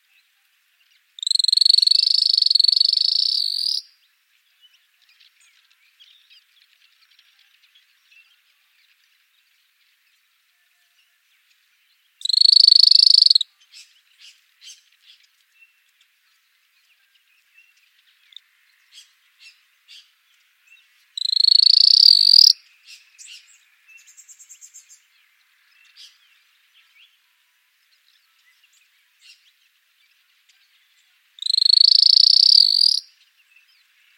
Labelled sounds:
Slender-billed Inezia (Inezia tenuirostris)
- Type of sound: song
- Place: Riohacha, La Guajira, Colombia
- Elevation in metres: 0
- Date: 2016-12-11 09:00